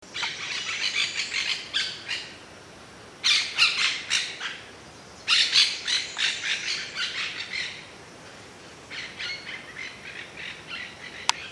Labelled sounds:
Monk Parakeet (Myiopsitta monachus)
- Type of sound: call
- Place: Araranguá, Araranguá, Santa Catarina, Brazil
- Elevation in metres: 10
- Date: 2011-09-03 10:00